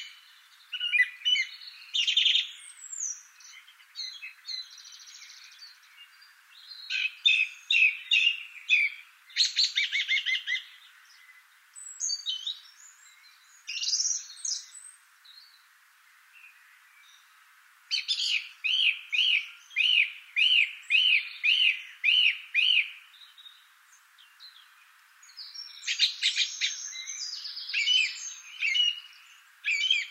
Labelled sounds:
Song Thrush (Turdus philomelos)
- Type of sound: song